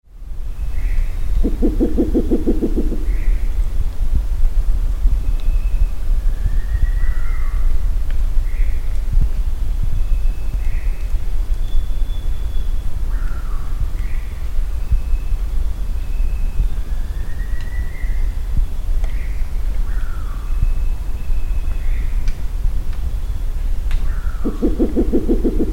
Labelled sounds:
Spectacled Owl (Pulsatrix perspicillata)
- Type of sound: song
- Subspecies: perspicillata
- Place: ARCC, Madre de Dios, Peru
- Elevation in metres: 150
- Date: 2009-07-26 05:25